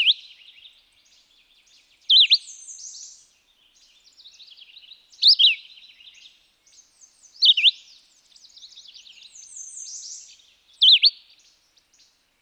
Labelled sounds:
Philadelphia Vireo (Vireo philadelphicus)
- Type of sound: song